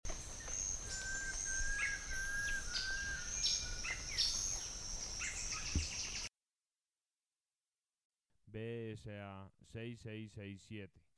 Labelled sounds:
Fasciated Antshrike (Cymbilaimus lineatus)
- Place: PNN Chiribiquete, cunaré- Amú, Colombia
- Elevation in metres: 350
- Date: 2001-01-02